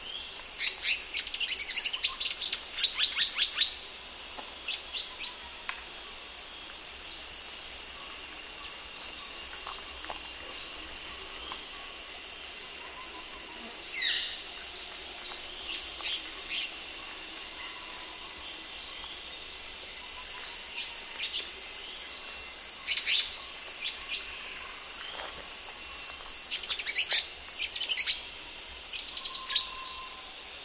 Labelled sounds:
Black-naped Monarch (Hypothymis azurea)
- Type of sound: call, song
- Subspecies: prophata
- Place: Taman Negara, Sungai Relau, Merapoh, Pahang, Malaysia
- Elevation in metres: 180
- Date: 2013-09-07 08:00